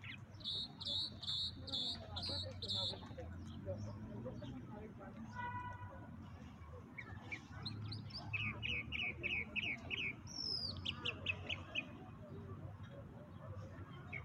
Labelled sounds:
White-banded Mockingbird (Mimus triurus)
- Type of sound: song